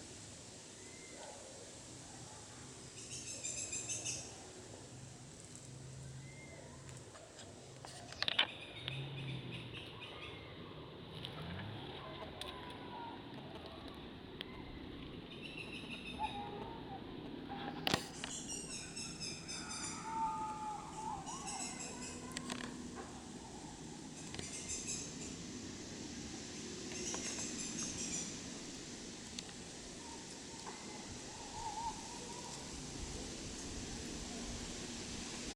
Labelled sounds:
Red-crowned Ant Tanager (Habia rubica)
- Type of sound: alarm call